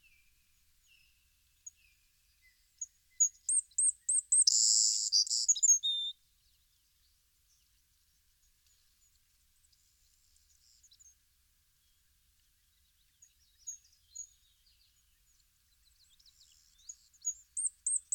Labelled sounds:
Savannah Sparrow (Passerculus sandwichensis)
- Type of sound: song